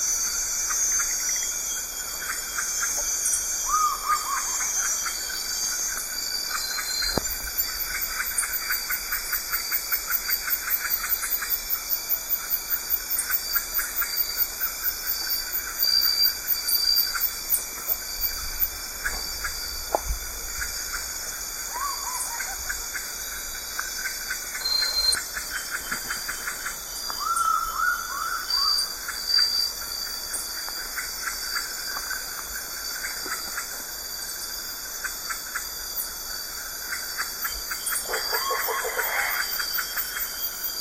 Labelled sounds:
Moluccan Owlet-nightjar (Aegotheles crinifrons)